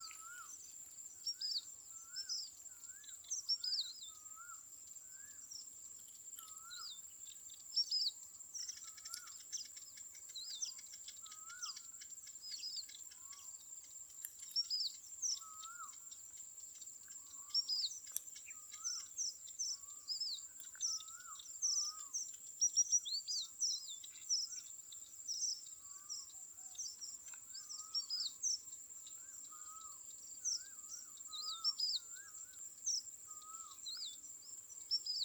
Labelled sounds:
Red Avadavat (Amandava amandava)
- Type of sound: call, song
- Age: adult
- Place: Lam Toiting (near Bangkok), Nong Chok, Bangkok, Thailand
- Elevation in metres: 0
- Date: 2023-12-09 08:12